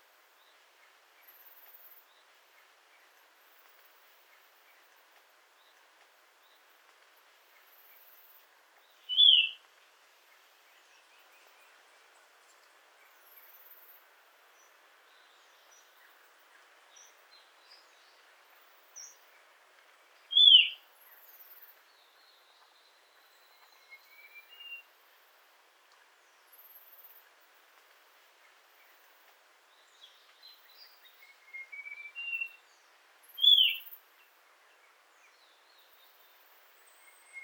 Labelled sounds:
Ochre-fronted Antpitta (Grallaricula ochraceifrons)
- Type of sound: song